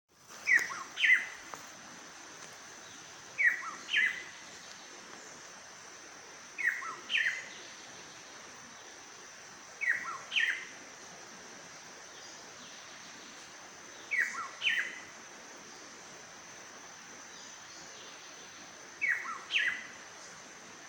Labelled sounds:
Rosy Thrush-tanager (Rhodinocichla rosea)
- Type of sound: song
- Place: El Valle de Antón, Coclé Province, Panama
- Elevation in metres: 600
- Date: 2021-05-26 07:05
- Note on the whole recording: Creek nearby